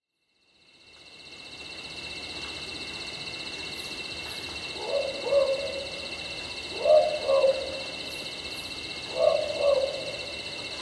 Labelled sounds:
Australian Boobook (Ninox boobook)
- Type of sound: song
- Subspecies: lurida
- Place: Wooroonooran, Tablelands Regional, Queensland, Australia
- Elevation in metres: 750
- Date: 2018-08-25 21:30